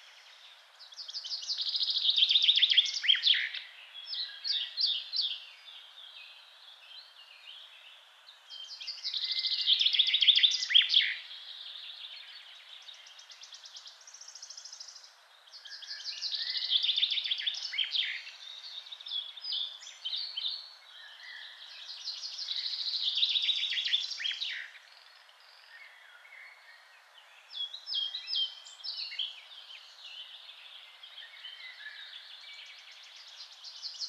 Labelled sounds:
Common Chaffinch (Fringilla coelebs)
- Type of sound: song